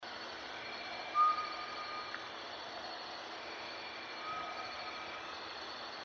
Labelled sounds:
Grey Tinamou (Tinamus tao)
- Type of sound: song
- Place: Parque Estadual Chandless, Santa Rosa do Purus, Acre, Brazil
- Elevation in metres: 265
- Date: 2008-08-04 19:53
- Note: DCB 626-3e, two individuals singing